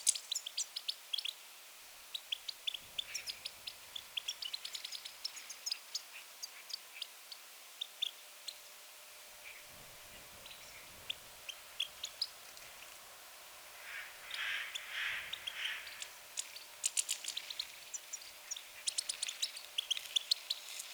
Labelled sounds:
European Goldfinch (Carduelis carduelis)
- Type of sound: call